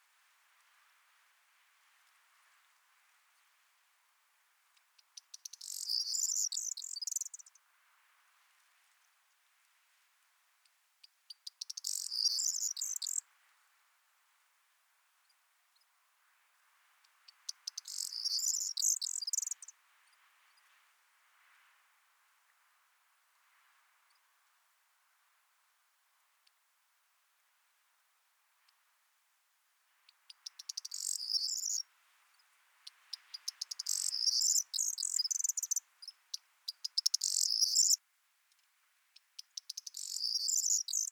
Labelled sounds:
Corn Bunting (Emberiza calandra)
- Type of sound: song